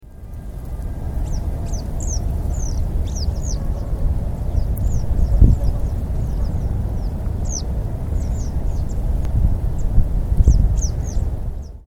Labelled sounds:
Western Yellow Wagtail (Motacilla flava)
- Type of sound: flight call
- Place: Technopôle, Dakar, Senegal
- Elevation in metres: 1
- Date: 2013-01-13 10:00
- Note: Both southern and western-type calls can be heard